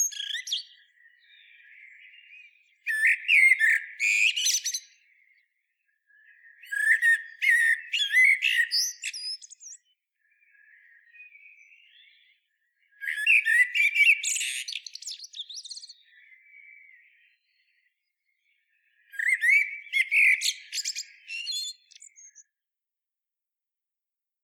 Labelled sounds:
Common Blackbird (Turdus merula)
- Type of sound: song